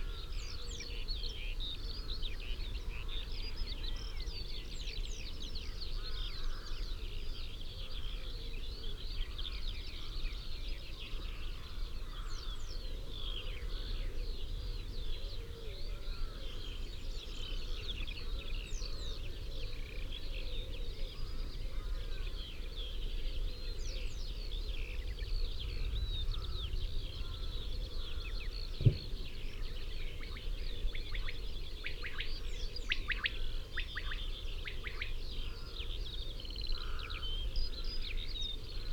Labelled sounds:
Common Quail (Coturnix coturnix)
- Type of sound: song